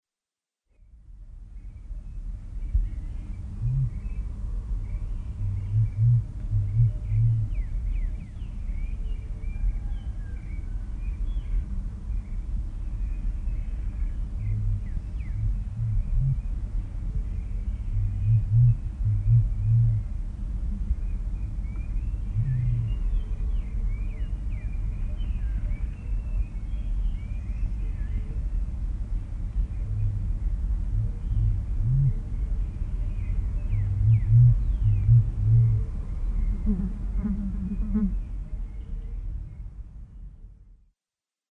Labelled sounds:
Blue-billed Curassow (Crax alberti)
- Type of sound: song
- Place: Reserva Los Besotes_Vereda Los Besotes (Cerro Los Besotes), municipio Valledupar, Cesar, Colombia
- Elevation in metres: 600
- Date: 2001-05-27
- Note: Natural sound